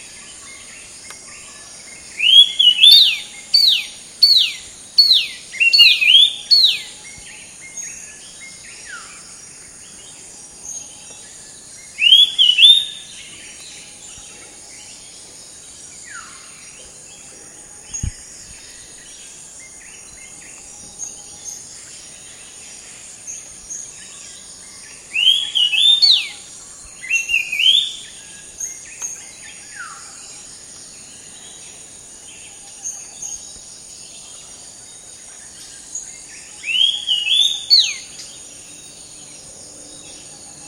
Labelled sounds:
White-chested Babbler (Pellorneum rostratum)
- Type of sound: song
- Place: Rainforest Discovery Center, Sepilok, Sabah, Borneo, Malaysia
- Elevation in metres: 20
- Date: 2015-08-14 07:00